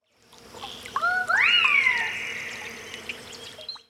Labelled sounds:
Pied Currawong (Strepera graculina)
- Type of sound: song
- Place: Goulburn River National Park, New South Wales, Australia
- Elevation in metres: 260
- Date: 2016-07-19 16:30